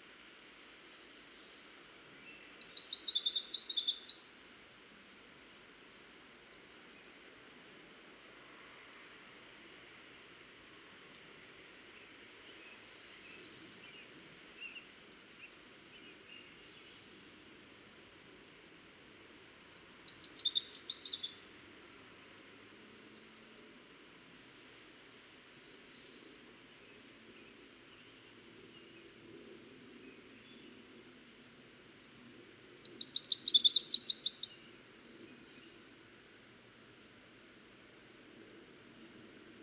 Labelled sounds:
Myrtle Warbler (Setophaga coronata)
- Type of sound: song